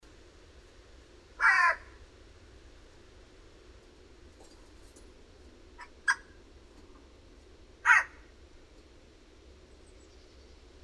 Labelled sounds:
Eurasian Jay (Garrulus glandarius)
- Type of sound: call, mimicry
- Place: Warszawa, Wisła przy ul. Odkryta, Poland
- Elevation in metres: 80
- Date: 2015-10-29 09:50
- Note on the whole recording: Mimicry of Hooded Crow